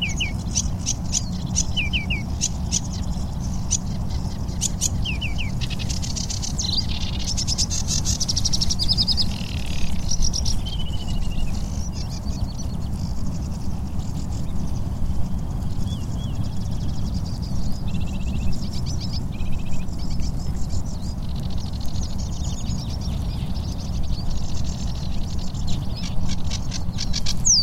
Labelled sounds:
Sedge Warbler (Acrocephalus schoenobaenus)
- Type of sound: song